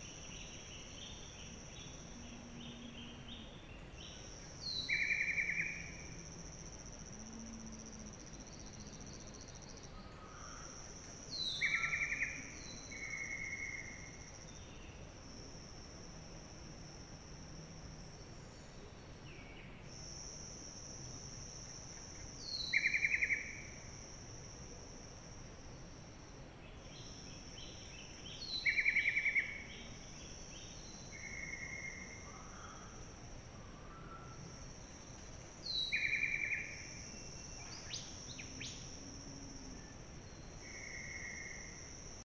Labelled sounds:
Bower's Shrikethrush (Colluricincla boweri)
- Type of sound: call